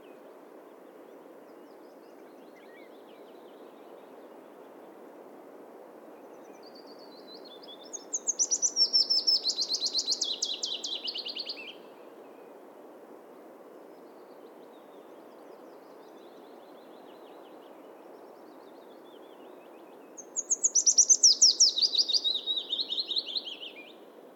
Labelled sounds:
Willow Warbler (Phylloscopus trochilus)
- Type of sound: song